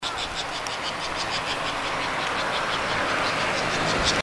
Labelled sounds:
Grey-backed Shrike (Lanius tephronotus)
- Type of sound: call
- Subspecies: tephronotus
- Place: Jakar, Bumthang, Bhutan
- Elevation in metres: 2600
- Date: 2012-11-14 07:30